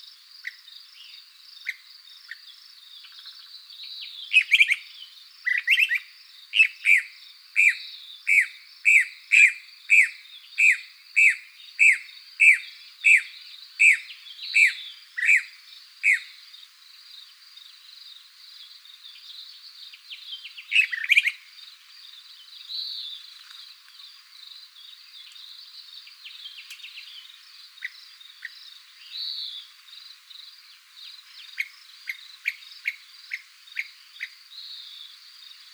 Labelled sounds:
Brown-crested Flycatcher (Myiarchus tyrannulus)